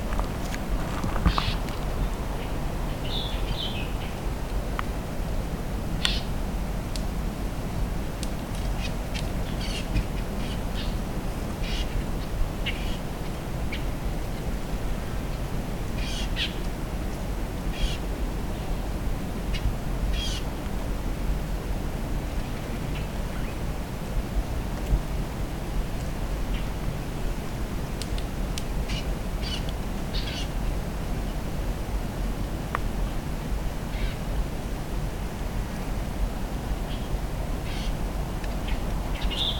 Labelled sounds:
Nauru Reed Warbler (Acrocephalus rehsei)